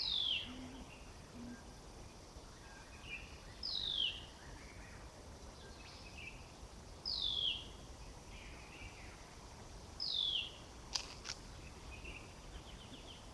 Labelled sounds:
Dark-necked Tailorbird (Orthotomus atrogularis)